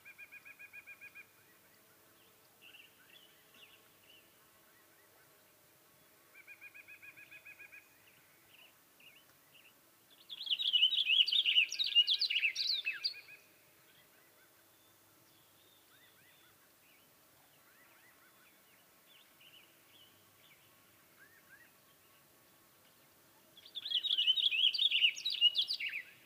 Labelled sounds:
Cassin's Finch (Haemorhous cassinii)
- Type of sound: song